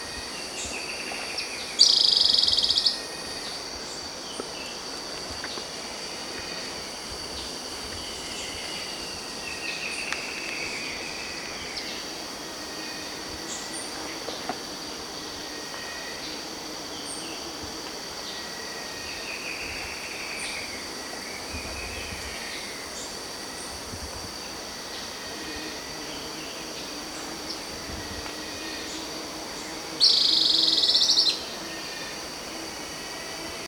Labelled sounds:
Southern Bristle Tyrant (Pogonotriccus eximius)
- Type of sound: song